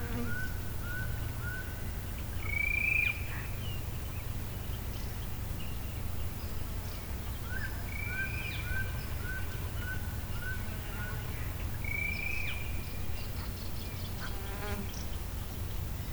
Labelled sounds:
Brubru (Nilaus afer)
- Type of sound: song